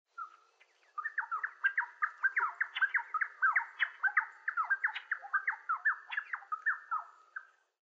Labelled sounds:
Bicolored Wren (Campylorhynchus griseus)
- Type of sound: song
- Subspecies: bicolor
- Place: Zapatoca, Santander Department, Colombia
- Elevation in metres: 850
- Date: 2008-04-10 08:00